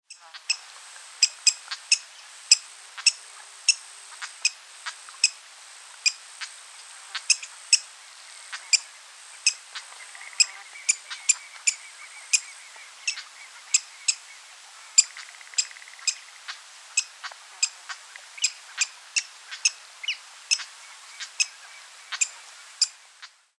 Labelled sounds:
Wren-like Rushbird (Phleocryptes melanops)
- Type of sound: call
- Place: Saladillo, Buenos Aires, Argentina